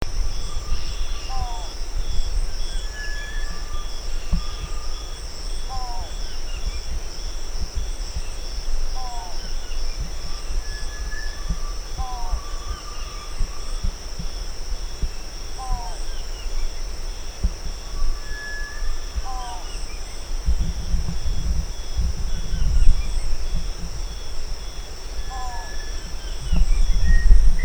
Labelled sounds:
Broad-billed Motmot (Electron platyrhynchum)
- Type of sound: song
- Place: Ramal Icuriã, Assis Brasil, Acre, Brazil
- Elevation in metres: 320
- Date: 2013-06-25 16:30